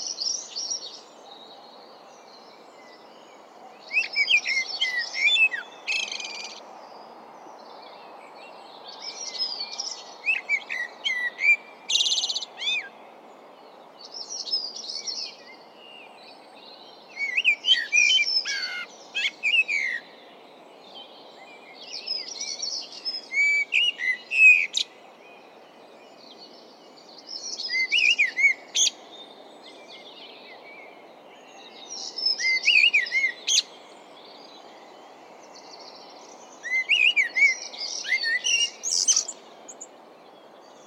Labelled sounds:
Common Blackbird (Turdus merula)
- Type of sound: song